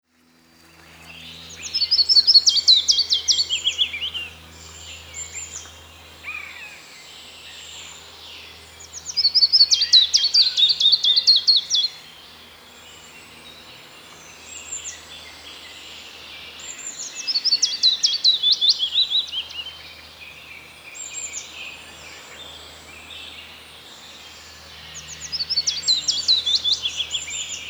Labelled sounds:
Willow Warbler (Phylloscopus trochilus)
- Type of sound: song
- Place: Naturpark Stromberg-Heuchelberg, Baden-Württemberg, Germany
- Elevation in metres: 300
- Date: 2015-04-26
- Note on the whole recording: Song includes elements of Chiffchaff repertoire. Morning in deciduous forest. Aberrant songs in Naturpark Stromberg / Heuchelberg